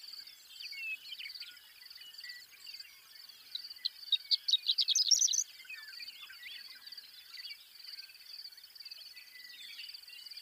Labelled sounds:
Horned Lark (Eremophila alpestris)
- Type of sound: song